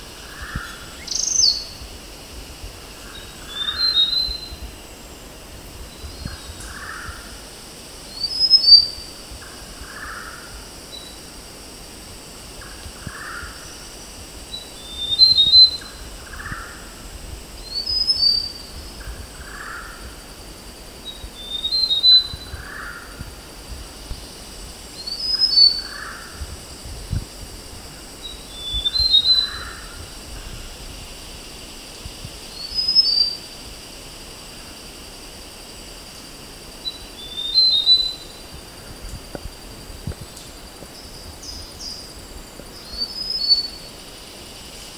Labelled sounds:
Mountain Tailorbird (Phyllergates cucullatus)
- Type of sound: song